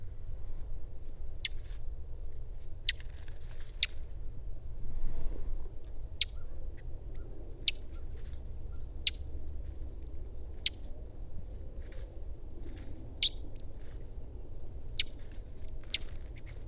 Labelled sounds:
Red Fox Sparrow (Passerella iliaca)
- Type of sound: call
- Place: Oxford, Lafayette County, Mississippi, United States
- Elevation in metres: 90
- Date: 2014-11-21 07:00